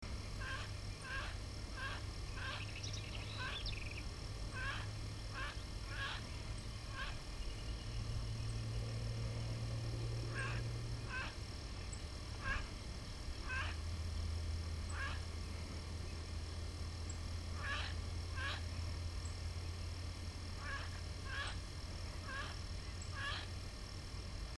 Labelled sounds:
Silver Teal (Spatula versicolor)
- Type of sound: call
- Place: Laguna del Sauce, Maldonado, Uruguay
- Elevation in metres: 00
- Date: 2007-09-29 9:15